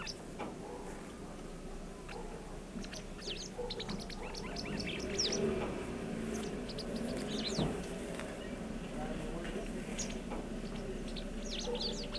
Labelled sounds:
White Wagtail (Motacilla alba)